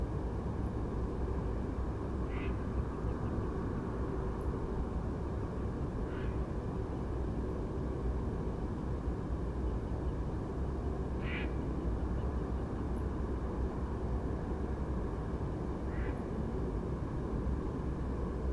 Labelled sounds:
Grey Heron (Ardea cinerea)
- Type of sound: nocturnal flight call
- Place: Kreisfreie Stadt Augsburg (near Augsburg), Schwaben, Bayern, Germany
- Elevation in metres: 480
- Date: 2024-03-15 01:13